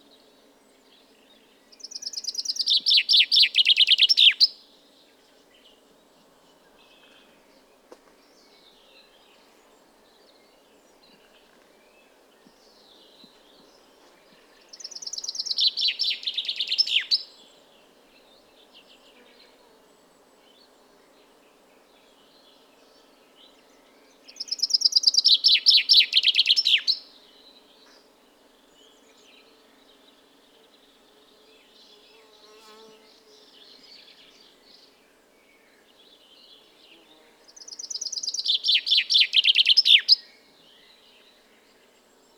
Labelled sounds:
Common Chaffinch (Fringilla coelebs)
- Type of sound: song